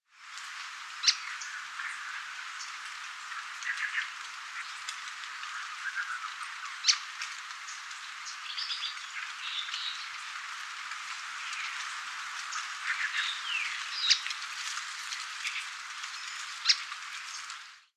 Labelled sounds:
Necklaced Spinetail (Synallaxis stictothorax)
- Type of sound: call
- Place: Bosque Pomac, Lambayeque, Peru
- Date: 2007-12-24 12:50
- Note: (Archiv. tape 521 side A track 67 seq. A)